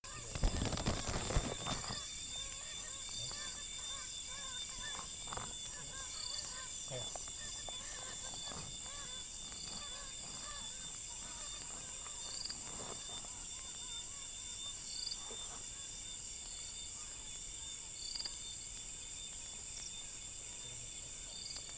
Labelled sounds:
Spot-breasted Ibis (Bostrychia rara)
- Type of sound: flight call
- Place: Ankasa NP Ghana, Ghana
- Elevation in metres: 40
- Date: 2022-03-29 18:30